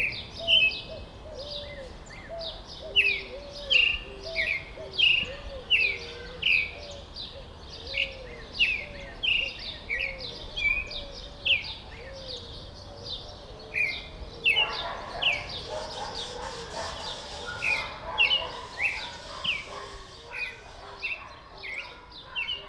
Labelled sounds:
Creamy-bellied Thrush (Turdus amaurochalinus)
- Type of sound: song